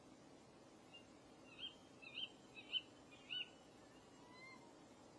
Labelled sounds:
Tawny Owl (Strix aluco)
- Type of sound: call
- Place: Lekkerkerk, Nederlek, Zuid-Holland, Netherlands
- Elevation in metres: -2
- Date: 2019-09-05 23:18